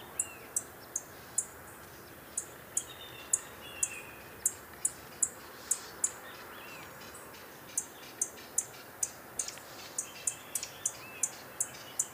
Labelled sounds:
Olive Sparrow (Arremonops rufivirgatus)
- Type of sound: call